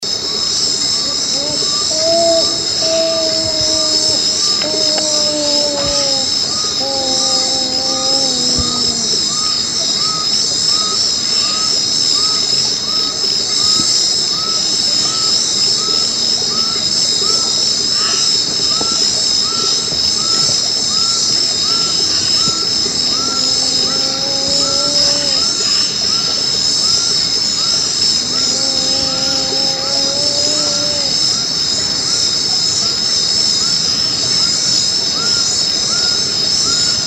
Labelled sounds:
Rufescent Tiger Heron (Tigrisoma lineatum)
- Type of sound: song
- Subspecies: lineatum
- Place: Esmeraldas: Humedal de Yalare, Ecuador
- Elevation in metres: 20
- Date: 2000-01-05 19:00